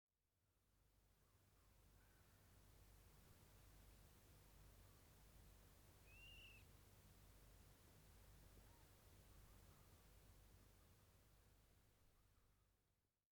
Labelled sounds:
Water Rail (Rallus aquaticus)
- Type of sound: nocturnal flight call
- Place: Rùm, Highland Council, Scotland, United Kingdom
- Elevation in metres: 10
- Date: 2022-07-29 02:11